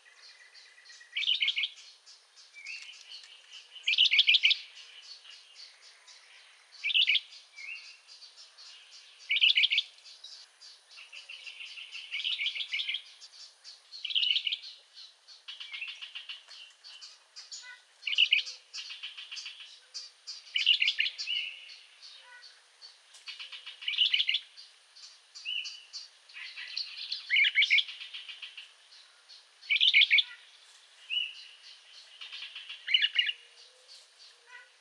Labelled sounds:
Crissal Thrasher (Toxostoma crissale)
- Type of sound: call